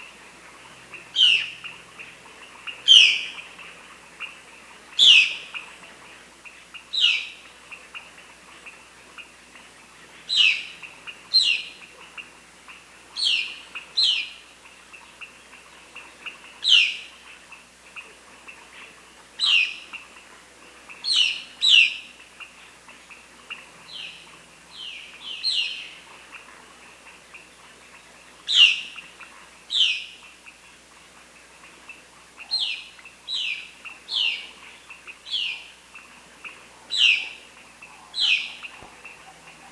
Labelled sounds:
Violaceous Jay (Cyanocorax violaceus)
- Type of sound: call